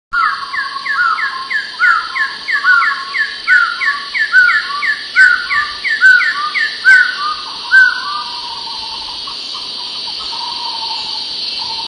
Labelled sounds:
Hainan Partridge (Arborophila ardens)
- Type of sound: song
- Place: Jianfengling Nature Reserve, Hainan Island, China
- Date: 2013-06-06